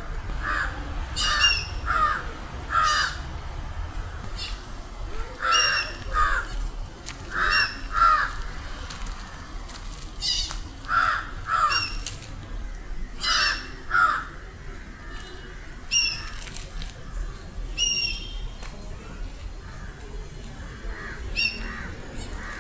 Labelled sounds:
Indian Grey Hornbill (Ocyceros birostris)
- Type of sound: call